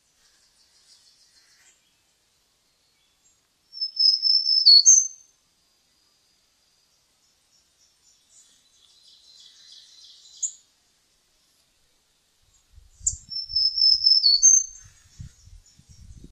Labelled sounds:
Black-throated Green Warbler (Setophaga virens)
- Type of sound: song